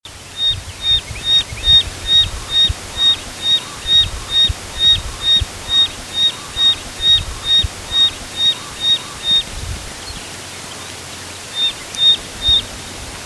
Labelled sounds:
Karoo Eremomela (Eremomela gregalis)
- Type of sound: call, song
- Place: Aberdeen Plain, Western District, Eastern Cape, South Africa
- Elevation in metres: 800
- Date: 2015-07-05 10:00
- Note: Song given by one individual in response to playback. Habitat was somewhat atypical for this species. Sparsely vegetated rocky ridges